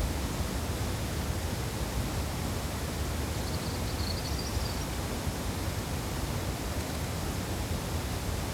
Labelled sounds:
Tropical Kingbird (Tyrannus melancholicus)
- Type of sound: call
- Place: Pico Rivera, Los Angeles County, California, United States
- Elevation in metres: 50
- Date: 2023-12-30 12:30